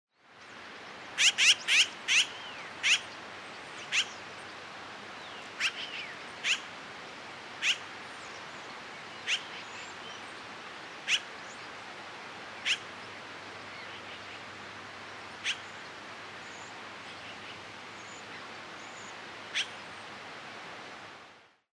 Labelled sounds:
Yellow-billed Magpie (Pica nuttalli)
- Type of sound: call, flight call
- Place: Lone Tree Rd (near Hollister), San Benito County, California, United States
- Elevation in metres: 170
- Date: 2017-01-25 07:41
- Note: the rapid calls were in a short flight